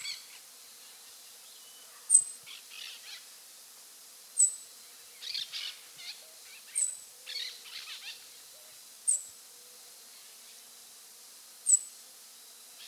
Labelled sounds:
Blue Dacnis (Dacnis cayana)
- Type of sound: call